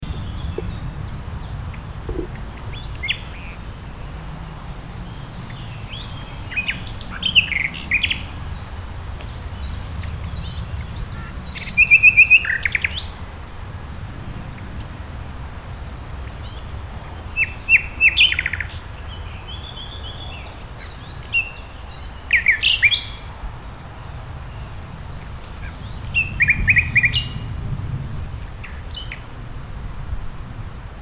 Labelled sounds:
Common Nightingale (Luscinia megarhynchos)
- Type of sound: song
- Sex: male
- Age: adult
- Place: The Confluence Park (near Portet-sur-Garonne), Haute-Garonne, Occitanie, France
- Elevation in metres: 150
- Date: 2021-04-21 10:30